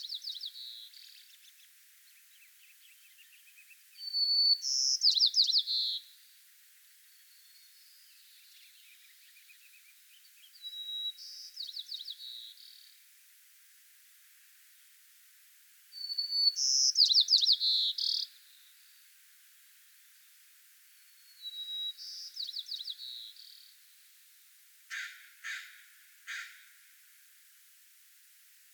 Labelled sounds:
White-crowned Sparrow (Zonotrichia leucophrys)
- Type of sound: song